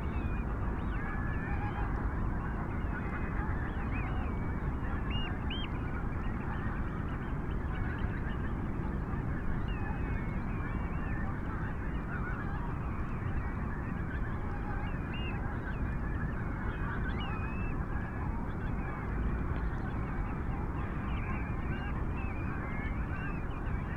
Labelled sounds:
Pink-footed Goose (Anser brachyrhynchus)